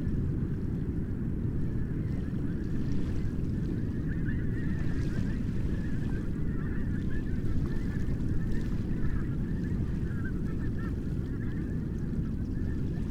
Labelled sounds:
Pink-footed Goose (Anser brachyrhynchus)